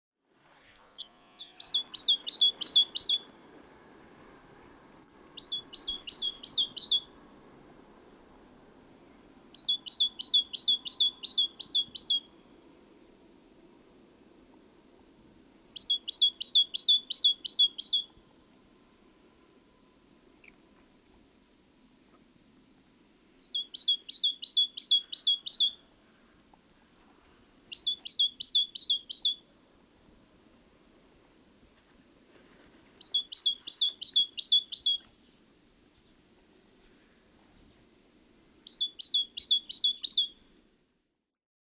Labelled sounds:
Great Tit (Parus major)
- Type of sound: song
- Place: Ringsaker, Hedmark, Norway
- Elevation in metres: 240
- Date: 2018-03-27 13:45